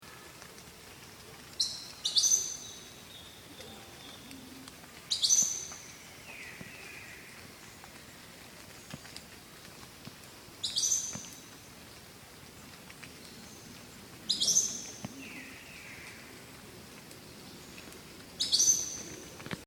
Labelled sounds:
Green Catbird (Ailuroedus crassirostris)
- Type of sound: call
- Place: Dorrigo National Park, Australia
- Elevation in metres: 740
- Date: 2012-01-18 08:14
- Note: Unusual call that I hadn't heard before